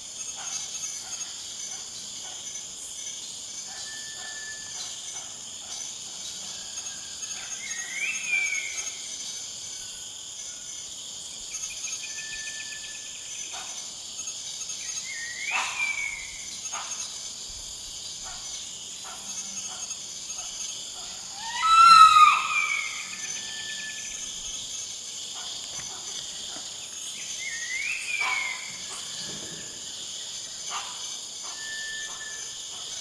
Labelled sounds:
Marail Guan (Penelope marail)
- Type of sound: call